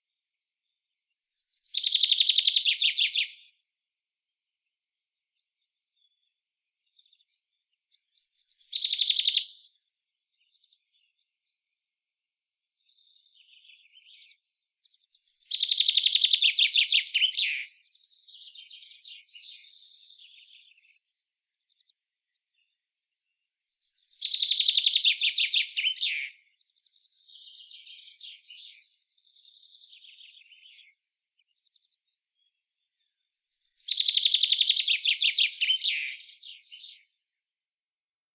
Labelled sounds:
Common Chaffinch (Fringilla coelebs)
- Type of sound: song